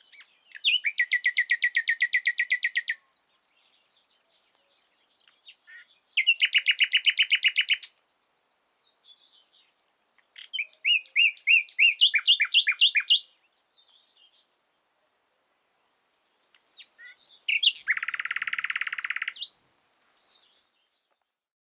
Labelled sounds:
Common Nightingale (Luscinia megarhynchos)
- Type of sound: song